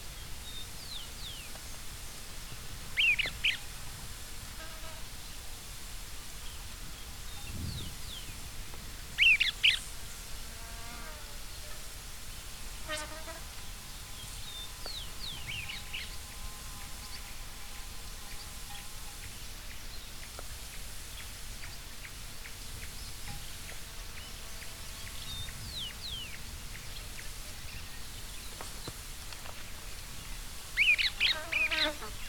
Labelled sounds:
Lesser Wagtail-Tyrant (Stigmatura napensis)
- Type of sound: duet